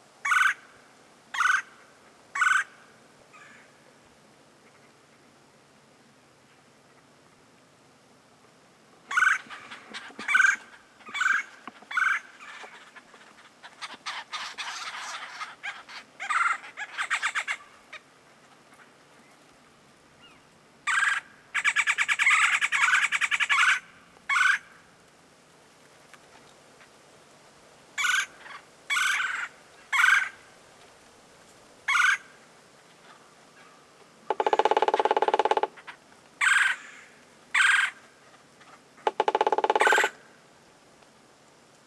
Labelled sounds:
Red-bellied Woodpecker (Melanerpes carolinus)